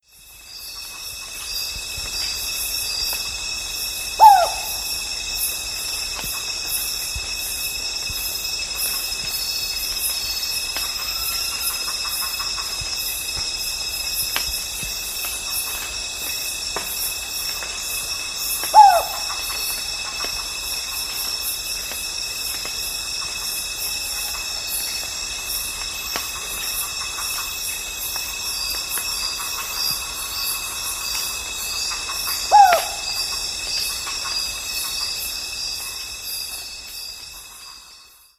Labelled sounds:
Sunda Scops Owl (Otus lempiji)
- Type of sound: song
- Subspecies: lempiji
- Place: Ulu Muda, Malaysia
- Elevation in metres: 120
- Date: 2017-08-26 06:00